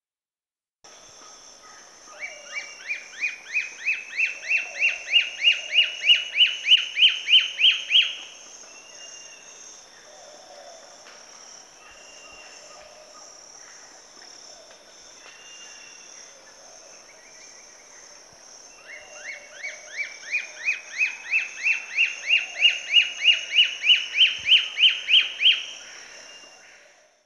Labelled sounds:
Wing-banded Antbird (Myrmornis torquata)
- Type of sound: song
- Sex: female
- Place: BDFFP, Amazonas state, Brazil
- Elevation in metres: 110